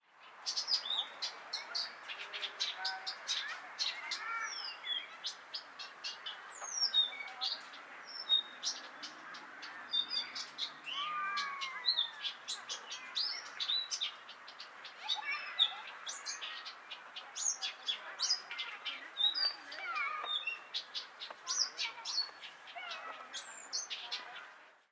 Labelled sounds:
Blyth's Reed Warbler (Acrocephalus dumetorum)
- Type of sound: song
- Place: The Registan, Samarkand, Uzbekistan
- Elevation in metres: 700
- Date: 2019-06-04 14:30
- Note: Migrant bird singing strongly from tree near Registan. High pass filter (1000Hz/12db) applied. Not seen